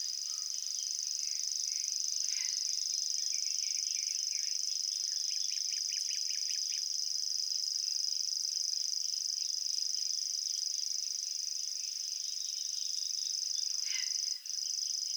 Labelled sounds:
Common Grasshopper Warbler (Locustella naevia)
- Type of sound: song